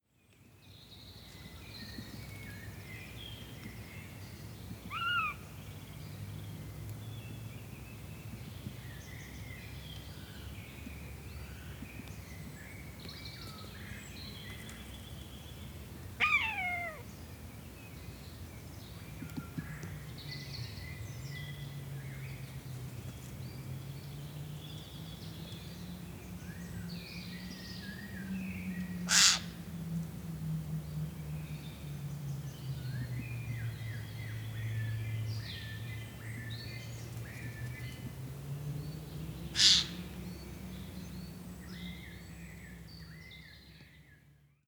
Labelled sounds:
Eurasian Jay (Garrulus glandarius)
- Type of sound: call, imitation
- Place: Naturpark Stromberg-Heuchelberg, Baden-Württemberg, Germany
- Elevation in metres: 400
- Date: 2020-03-28 17:00
- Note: Unattended recording from frequently used forest track in mixed forest. High-pass filter 75 Hz 48 dB, 400 Hz 6 dB, Volume +5 dB. Equipment: Sony PCM-D100. Extract from XC561948. Not exact location due to conservation. Under the wings of Northern Goshawk - Soundscapes